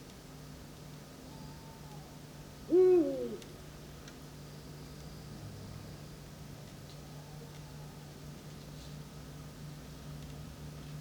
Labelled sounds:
Eurasian Eagle-Owl (Bubo bubo)
- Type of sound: song